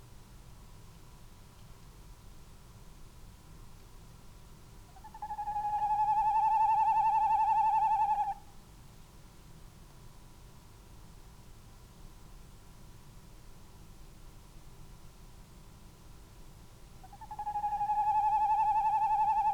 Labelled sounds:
Tawny Owl (Strix aluco)